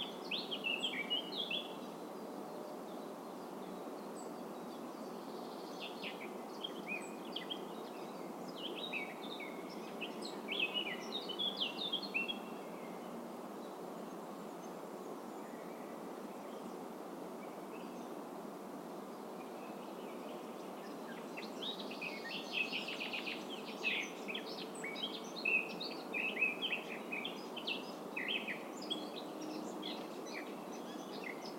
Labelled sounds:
Eurasian Blackcap (Sylvia atricapilla)
- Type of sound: song